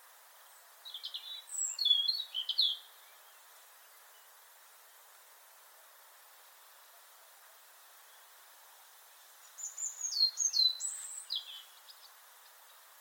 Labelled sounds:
European Robin (Erithacus rubecula)
- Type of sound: song